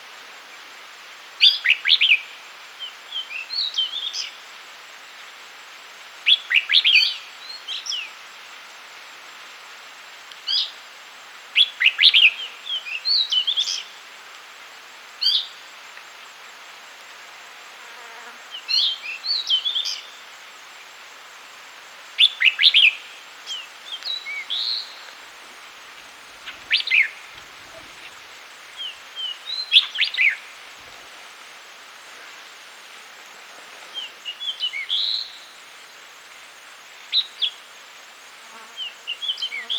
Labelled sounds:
Pied Bush Chat (Saxicola caprata)